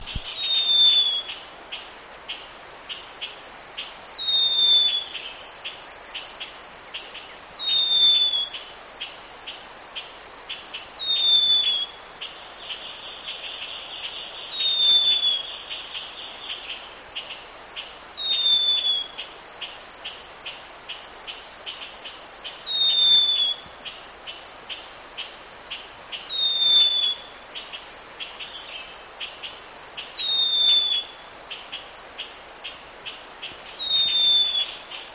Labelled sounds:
Eyebrowed Wren-Babbler (Napothera epilepidota)
- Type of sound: call
- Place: Vu Qang, Ha Tinh Province, Vietnam
- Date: 1994-06-08